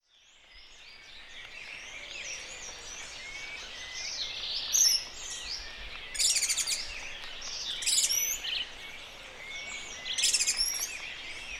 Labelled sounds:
Crested Becard (Pachyramphus validus)
- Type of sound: call, song
- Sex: female, male
- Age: adult
- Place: Parque Natural Augusto Rushi, São José dos Campos, SP, Brazil
- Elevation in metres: 750
- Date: 2020-09-21 07:00